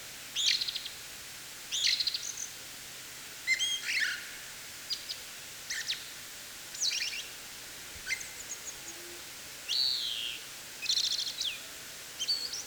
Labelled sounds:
Song Thrush (Turdus philomelos)
- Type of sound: song